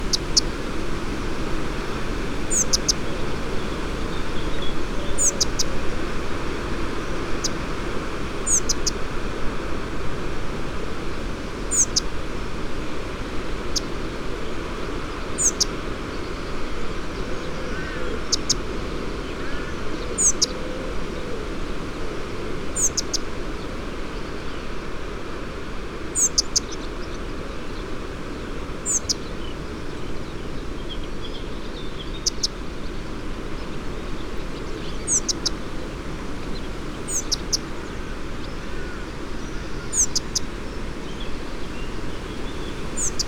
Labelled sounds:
Spotted Flycatcher (Muscicapa striata)
- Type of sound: call
- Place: Ryedale District (near West Lutton), North Yorkshire, England, United Kingdom
- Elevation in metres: 100
- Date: 2010-07-11 06:35